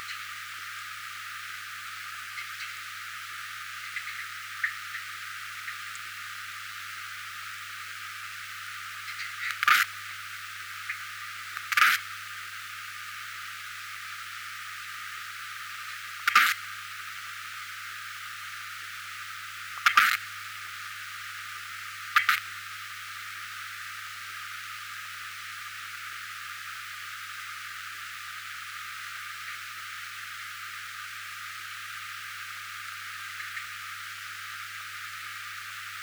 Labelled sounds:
Cyprian Plump Bush-cricket (Isophya mavromoustakisi)
- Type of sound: calling song
- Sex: male
- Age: adult
- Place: Lemesos, Chandria (33° 0' E, 34° 57' N), coll. K.-G. Heller, location: loc_HEL01001, Cyprus
- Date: 2001-05-13
- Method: studio recording
- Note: original filename: ISMV0106.wav, intervals of one to several minutes between songs; Tier adult 10.05.2001, 1 kHz high pass